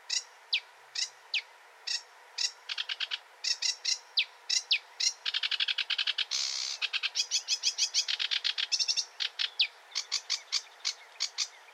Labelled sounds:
Sedge Warbler (Acrocephalus schoenobaenus)
- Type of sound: song